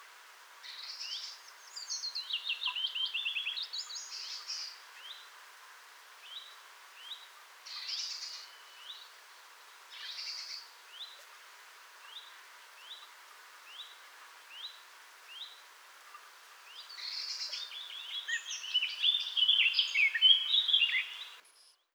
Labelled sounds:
Eurasian Blackcap (Sylvia atricapilla)
- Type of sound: song